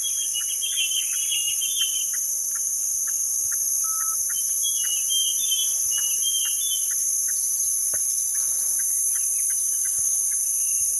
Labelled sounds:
Archer's Ground Robin (Cossypha archeri)
- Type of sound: song
- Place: Mubwindi trail, Ruhija, Bwindi Impenetrable Forest, Uganda
- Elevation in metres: 2200
- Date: 2013-02-17 10:00